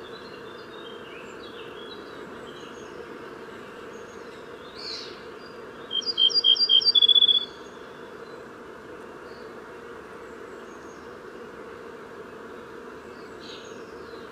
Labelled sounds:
Ortolan Bunting (Emberiza hortulana)
- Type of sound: song